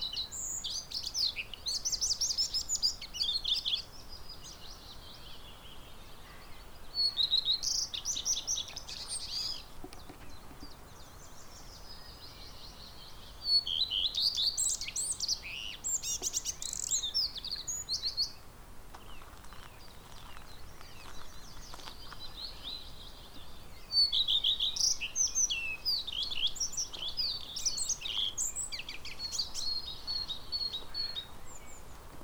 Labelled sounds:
Common Redstart (Phoenicurus phoenicurus)
- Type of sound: song